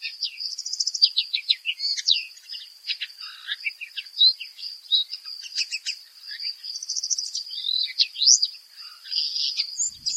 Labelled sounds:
Red-backed Shrike (Lanius collurio)
- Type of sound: song